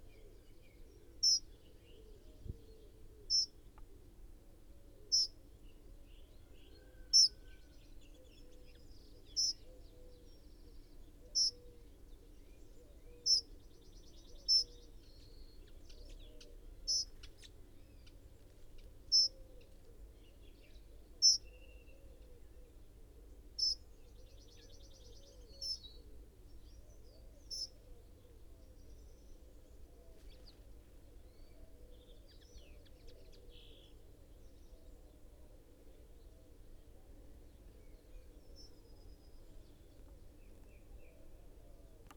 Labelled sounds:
Dunnock (Prunella modularis)
- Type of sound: call